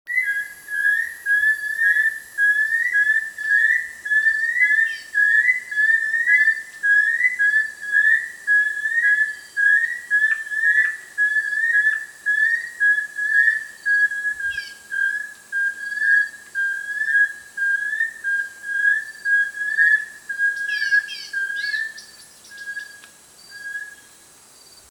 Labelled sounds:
Uniform Crake (Amaurolimnas concolor)
- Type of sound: song
- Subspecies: guatemalensis
- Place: Playa de Oro, Esmeraldas, Ecuador
- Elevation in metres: 250
- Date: 2010-11-06 17:30